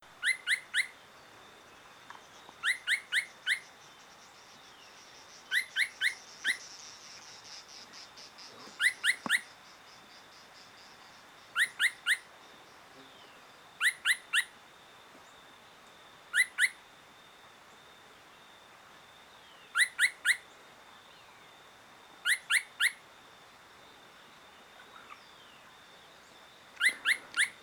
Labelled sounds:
Blackish Tapaculo (Scytalopus latrans)
- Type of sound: song
- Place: Reserva La Guapante, Colombia
- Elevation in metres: 2200
- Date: 2017-09-28 06:00